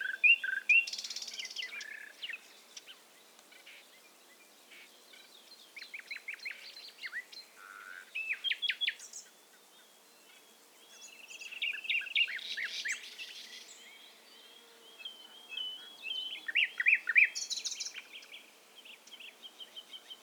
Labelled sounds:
Common Nightingale (Luscinia megarhynchos)
- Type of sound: song